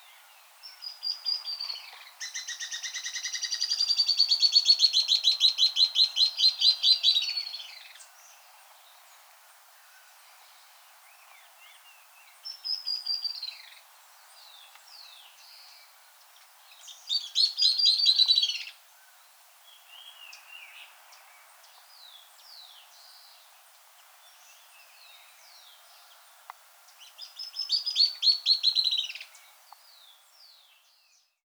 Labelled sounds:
Line-cheeked Spinetail (Cranioleuca antisiensis)
- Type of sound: song
- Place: Kentitambo lodge, Leymebamba, Amazonas, Peru
- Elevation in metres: 2400
- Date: 2023-03-18 09:30
- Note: same as XC841860